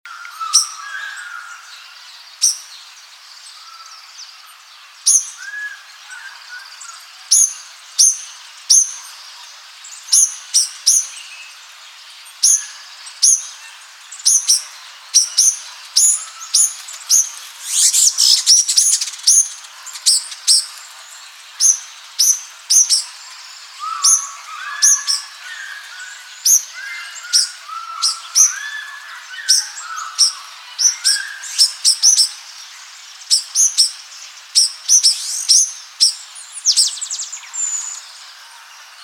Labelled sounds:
Baglafecht Weaver (Ploceus baglafecht)
- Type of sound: call
- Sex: male
- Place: Awassa, Sidama, Southern Nations, Nationalities, and People's Region, Ethiopia
- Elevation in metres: 1700
- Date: 2015-01-20 08:40